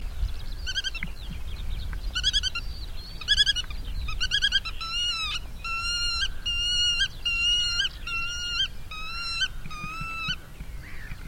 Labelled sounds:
Black-tailed Godwit (Limosa limosa)
- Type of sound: call, song
- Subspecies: melanuroides
- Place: Bayankhongor, Mongolia
- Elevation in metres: 1200
- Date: 2016-06-02 16:00